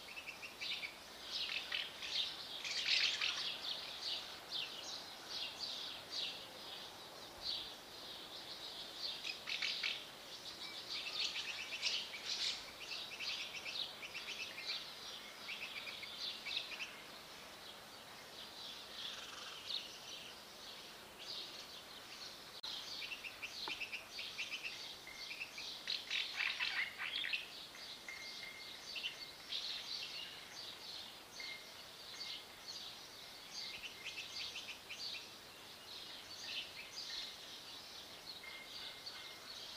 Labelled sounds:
Common House Martin (Delichon urbicum)
- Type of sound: song